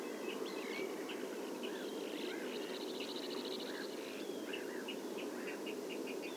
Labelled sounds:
Broad-billed Sandpiper (Calidris falcinellus)
- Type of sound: song
- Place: Brånsjön, Vännäs, Västerbotten County, Sweden
- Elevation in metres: 70
- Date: 2018-05-27 21:30